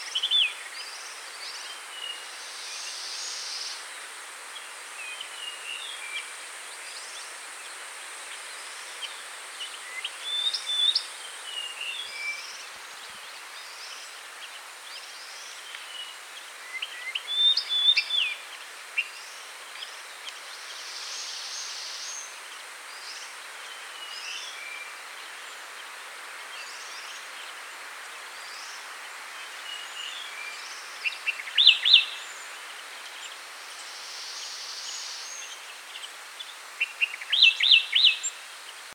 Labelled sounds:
Mountain Yellow Warbler (Iduna similis)
- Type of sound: song
- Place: Camp-ranger post near border, Nyika NP, Zambia
- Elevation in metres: 2200
- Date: 2015-12-02 07:32